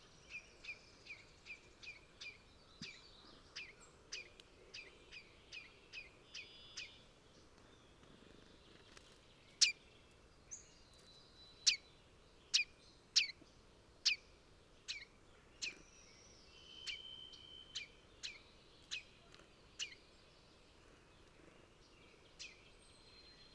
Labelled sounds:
Ruby-crowned Kinglet (Corthylio calendula)
- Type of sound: call
- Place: John Prince Research Forest, Canada
- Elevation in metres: 750
- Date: 2022-05-24 06:00